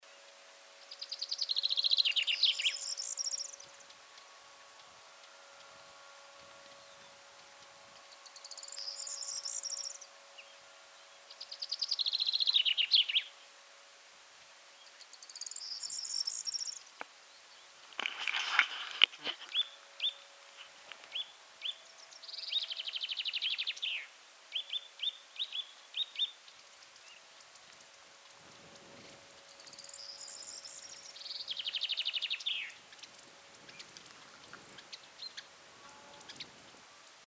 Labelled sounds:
Eurasian Nuthatch (Sitta europaea)
- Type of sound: song
- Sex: male
- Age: adult
- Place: Los Arribes (near Aldeadávila de la Ribera), Salamanca, Castile and León, Spain
- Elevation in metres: 700
- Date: 2022-04-01 13:59